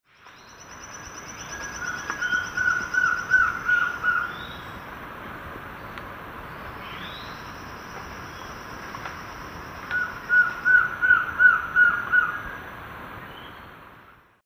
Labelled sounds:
Collared Trogon (Trogon collaris)
- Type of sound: song
- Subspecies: collaris
- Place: Sucumbíos: 'La Selva Jungle Lodge', n bank Río Napo, Ecuador
- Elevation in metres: 220
- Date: 1994-07-11